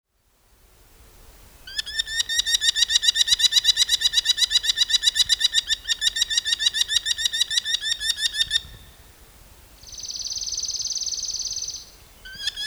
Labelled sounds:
Merlin (Falco columbarius)
- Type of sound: call
- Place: Rainbow's End Guest Cabins, Big Creek, BC, Canada
- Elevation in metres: 1100
- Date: 2016-06-23 08:00
- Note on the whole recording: Pair of Merlin each calling, apparently in response to our approach. Perhaps they had a nest nearby?